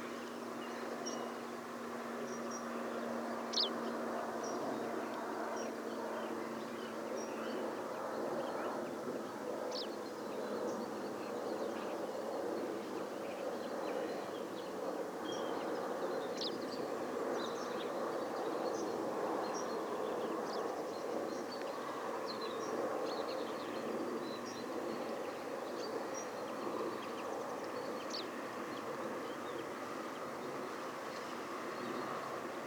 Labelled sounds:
Tawny Pipit (Anthus campestris)
- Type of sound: flight call